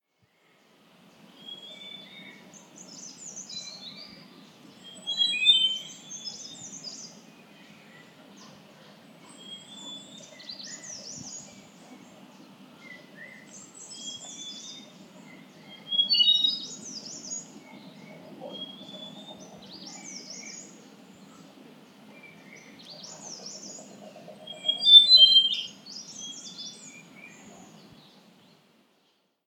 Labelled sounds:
White-tailed Robin (Myiomela leucura)
- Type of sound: call
- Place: Pelling, West Sikkim, Sikkim, India
- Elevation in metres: 1300
- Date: 2022-04-25 16:00